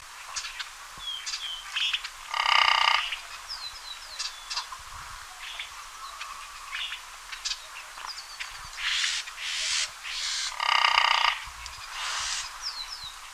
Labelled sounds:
Ladder-backed Woodpecker (Dryobates scalaris)
- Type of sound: drum
- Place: Patagonia Lake State Park, AZ, United States
- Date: 2007-02-17 07:05
- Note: ID certainty 100%. (Archiv. tape 500 side A track 258 seq. B)